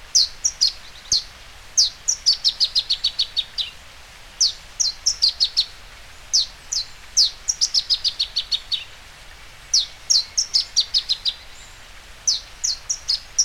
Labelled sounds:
Southern Yellowthroat (Geothlypis velata)
- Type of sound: song